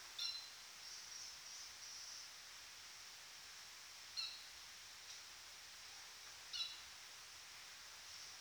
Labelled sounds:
Arafura Shrikethrush (Colluricincla megarhyncha)
- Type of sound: call, song
- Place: Finch Hatton, Mackay Regional, Queensland, Australia
- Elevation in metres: 240
- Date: 2017-08-08 14:45
- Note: High pass filter used. I'll go with Little Shrikethrush after listening some more calls on XC